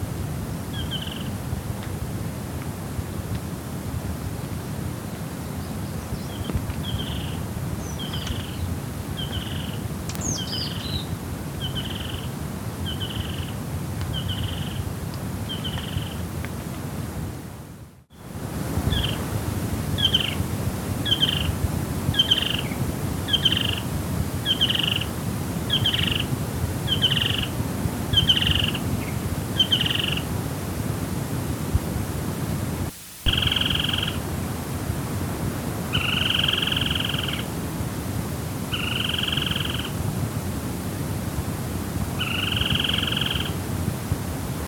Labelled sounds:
Tschudi's Tapaculo (Scytalopus acutirostris)